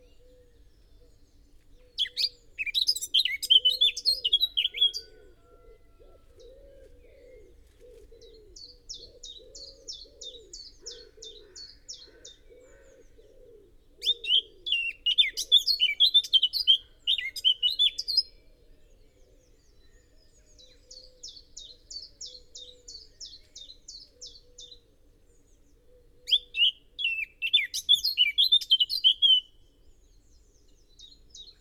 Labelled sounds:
Eurasian Blackcap (Sylvia atricapilla)
- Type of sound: song
- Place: Ryedale District (near Helperthorpe), North Yorkshire, England, United Kingdom
- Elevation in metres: 80
- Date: 2016-07-04 06:27